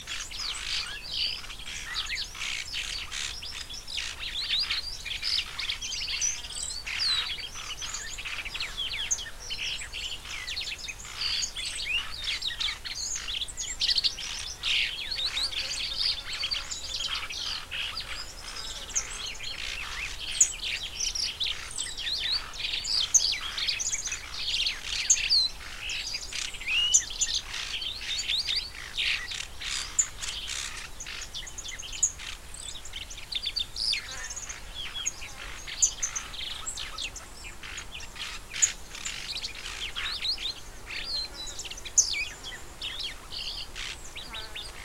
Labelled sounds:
Lark Sparrow (Chondestes grammacus)
- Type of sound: song
- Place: La Noria Road, Sinaloa, Mexico
- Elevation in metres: 0
- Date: 2002-04-05 10:00
- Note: ID certainty 100%. (Archiv. tape 147 side A track 5 seq. A)